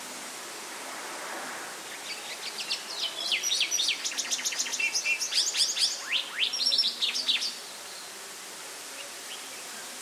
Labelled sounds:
White-browed Wagtail (Motacilla maderaspatensis)
- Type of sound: song
- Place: Kumbharoshi, Pratapgad, India
- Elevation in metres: 750
- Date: 2011-03-18 16:37
- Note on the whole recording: Some voices in the background